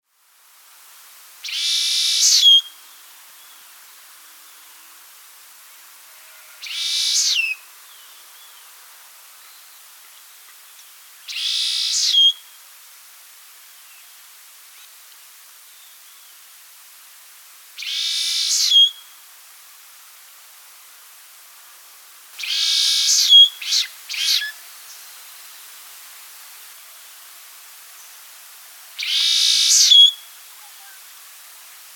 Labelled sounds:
Mourning Sierra Finch (Phrygilus fruticeti)
- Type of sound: song
- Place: Putre, Parinacota, I Region, Chile
- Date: 2004-11-14